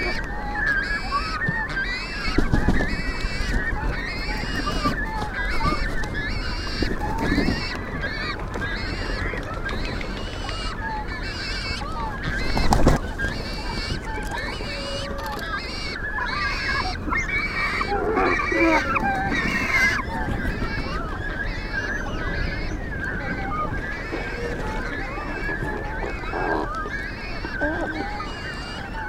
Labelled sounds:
European Shag (Gulosus aristotelis)